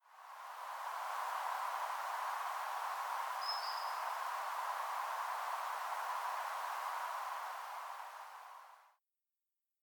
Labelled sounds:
Common Sandpiper (Actitis hypoleucos)
- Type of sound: nocturnal flight call
- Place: Stockholm, Stockholm Municipality, Stockholms län, Sweden
- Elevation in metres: 40
- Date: 2020-08-08 02:30